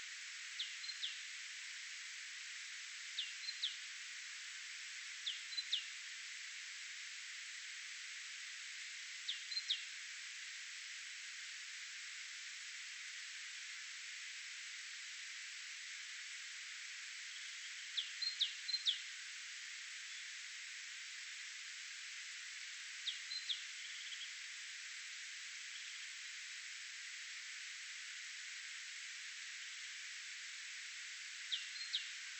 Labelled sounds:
Great Tit (Parus major)
- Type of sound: call